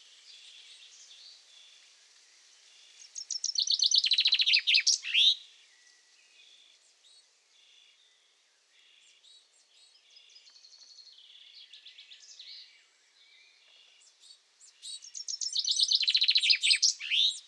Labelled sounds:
Common Chaffinch (Fringilla coelebs)
- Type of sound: song